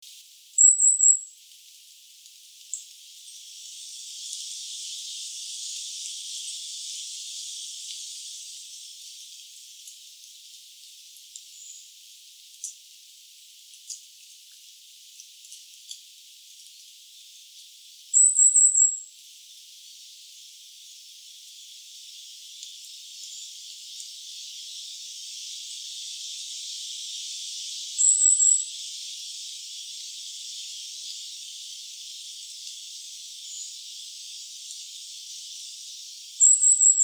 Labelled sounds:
Goldcrest (Regulus regulus)
- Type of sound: call
- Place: Augsburg, Siebentischwald, east of past Behringer Hof, Germany
- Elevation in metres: 500
- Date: 2017-07-25 05:30
- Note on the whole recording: in mixed forest -- sound was trapped ...habi:'TANNE1-REWE' ----- i tryed to record sound of moult-time in the wood ...i fastened for that 4 days my recorder at a low branch of a spruce (the wind in the tree is sometimes stronger to hear, sorry) when i was at this place at 22.07.17 morning... nearly the only birds i heard, were juv. Phylloscopus collybita with their adults - and there was strong calm of birds in the forest. -- ....but when my recorder was alone in this habitat we hear quiet a lot of birds --and when in this seldom entered place... were people these days... the birds stopped singing and calling immediately for 1 hour and longer! ....>>> generally noted to moult: "The birds stop singing. Most birds already did, or sing infrequent. ---- Mating, nesting, breeding, feeding, caring. Exhausted. --- Renew worn plumage. --- Moult, fattening up for migration or the coming winter. ---- Apart from silence, the only new sounds this time of year are those of juveniles and of some birds already returning from up north"